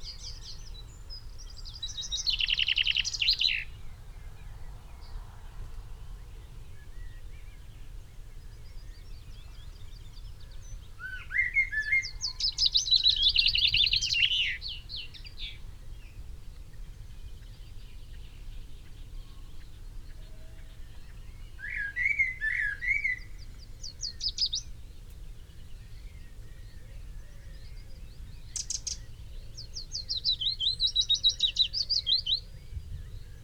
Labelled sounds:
Common Blackbird (Turdus merula)